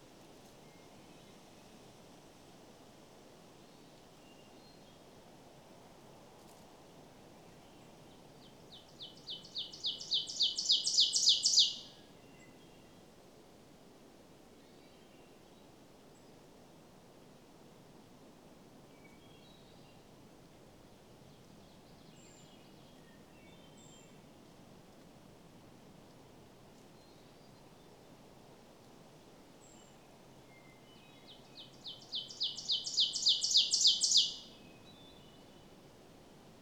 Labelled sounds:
Ovenbird (Seiurus aurocapilla)
- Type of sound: song